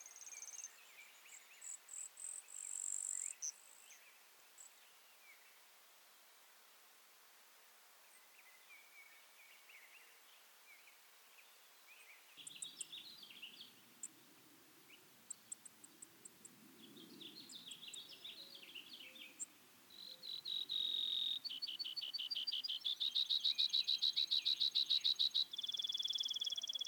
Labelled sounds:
Brewer's Sparrow (Spizella breweri)
- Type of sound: song